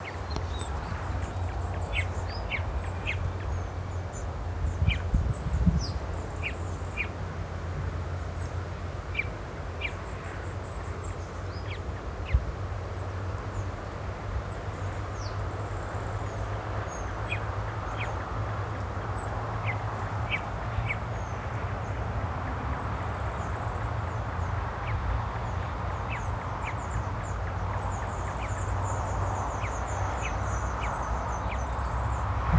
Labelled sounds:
Southern White-fringed Antwren (Formicivora grisea)
- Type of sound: call
- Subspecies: grisea
- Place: RVS Mata do Buraquinho, João Pessoa, Paraíba, Brazil
- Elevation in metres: 20
- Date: 2017-08-20 05:51